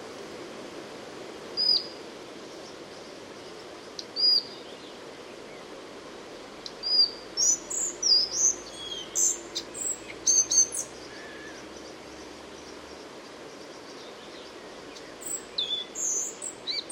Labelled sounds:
Collared Flycatcher (Ficedula albicollis)
- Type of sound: song